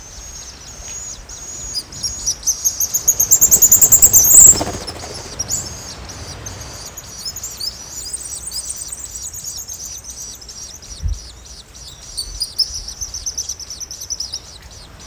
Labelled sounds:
Pigeon Guillemot (Cepphus columba)
- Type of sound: call
- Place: Wilder Ranch SP, Santa Cruz County, California, United States
- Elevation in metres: 10
- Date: 2020-07-29 9:15
- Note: Several groups of Pigeon Guillemot were nesting along the sides of Fern Grotto Beach, and they seemed to take little notice of me as I was recording them and standing nearby. There was some vegetation on the cliffsides, and leading up to the beach, but apart from some dried-up plant matter, none was near the crags I saw the birds nesting in. All birds I saw were adults, but juveniles may have been more hidden from view. The weather was cloudy, with temperatures being in the cooler range. As usual, I boosted this recording's volume on Audacity but did little else to it